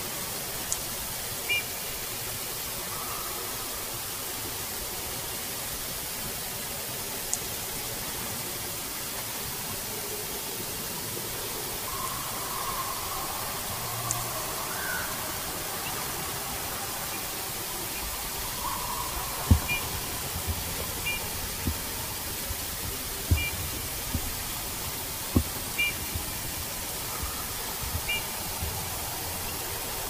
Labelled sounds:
Eurasian Bullfinch (Pyrrhula pyrrhula)